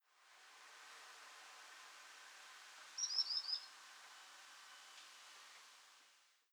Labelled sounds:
Common Sandpiper (Actitis hypoleucos)
- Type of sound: nocturnal flight call
- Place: Middelfart, Denmark
- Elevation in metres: 10
- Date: 2020-04-28 23:16